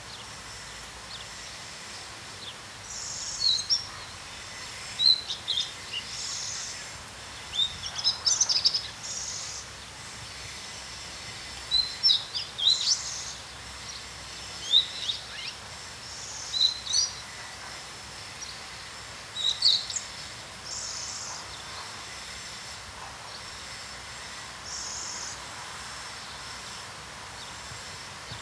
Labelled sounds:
Common Redstart (Phoenicurus phoenicurus)
- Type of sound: song